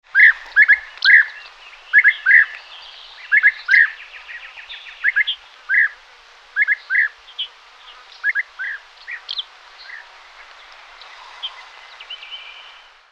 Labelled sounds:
European Bee-eater (Merops apiaster)
- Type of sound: song
- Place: Aman Kutan, Uzbekistan
- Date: 2007-05-11